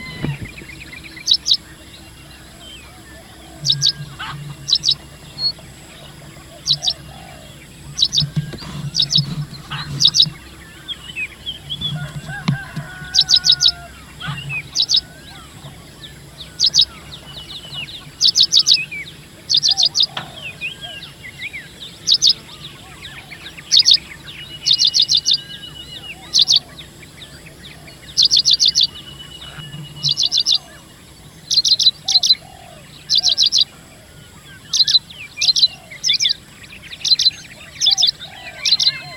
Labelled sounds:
Paddyfield Pipit (Anthus rufulus)
- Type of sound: call
- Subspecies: malayensis
- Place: Kampar, Negeri Perak, Malaysia
- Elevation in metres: 20
- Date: 2019-04-25 06:57
- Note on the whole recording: I had an unusual experience with a Paddyfield Pipit today. I arrived at this wetland site around 6.57am and immediately encountered a Paddyfield Pipit calling out non-stop. The total duration, of continuously calling out, exceeded 1.5 minutes, as it had already been calling before I started any recordings. I am sure many of us are used to the hurried burst of 3-4 calls when taking flight or the less common 4-5 notes given when in a high display flight (courtship flight song). But this was something I have not encountered before. The bird was on a small mound of grass and singing, turning the head from side to side. There was no sequence or rhythm to the song. 64 calls were recorded in 75 seconds. The first half of the calls were different from the second half. The first half were the more classical 2-4 notes (occasionally single or 5) that sound like ‘tchep’ or ‘tseep’ or ‘chep’ (Wells 2007, HBW 2019). As the bird continued to all out the nature of the calls changed and became more complex – notes were harder to count, were more closely interspersed and the quality of the sound changed. On examining the waveforms and sonograms there is some similarity on the sonogram of both types of calls but a good look at the waveforms shows there are different and the sonograms are not identical. I am making an assumption that this is a Paddyfield Pipit. It was dark, ISO for images was 29,000, making clear DSLR photos not possible. But it is the predominant Pipit for the region and we are at the tail end of the migration season. Once light was up I looked at every Pipit in the area and all were Paddyfield Pipits. If anyone has comments about the ID I would appreciate this. There is a similar encounter by Peter Boesman on 27th March 2016 at 5:45am at the Bundala Ramsar Wetland, Sri Lanka. He notes this as “singing from the ground at dawn”. The majority of the Paddyfield Pipits I encountered were nesting, some collecting nesting material. I wonder if these calls I witnessed are early morning territorial calls and, because they are made very early, often missed?